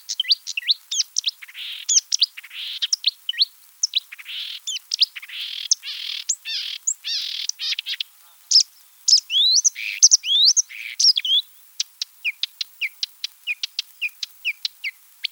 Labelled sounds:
Marsh Warbler (Acrocephalus palustris)
- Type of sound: song